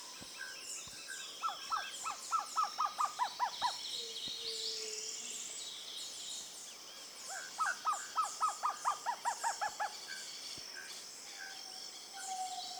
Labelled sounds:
Green-backed Trogon (Trogon viridis)
- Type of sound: song
- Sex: male
- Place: Joinville, Santa Catarina, Brazil
- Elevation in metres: 50
- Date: 2017-09-08 07:52